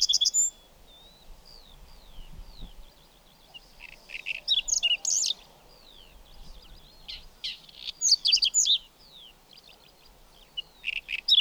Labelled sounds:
Whinchat (Saxicola rubetra)
- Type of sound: song